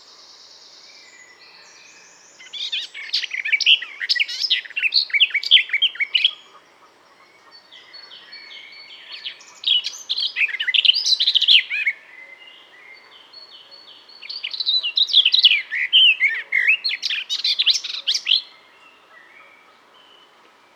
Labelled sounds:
Garden Warbler (Sylvia borin)
- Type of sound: song